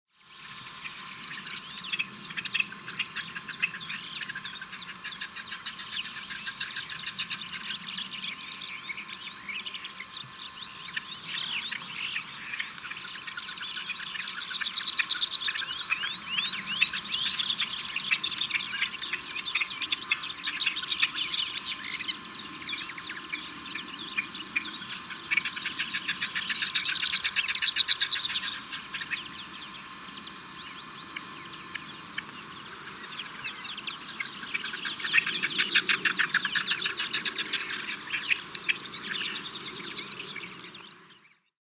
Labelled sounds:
Rock Partridge (Alectoris graeca)
- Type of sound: call
- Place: Le Dévoluy, Hautes-Alpes, Provence-Alpes-Côte d'Azur, France
- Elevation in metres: 1000
- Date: 2011-05-17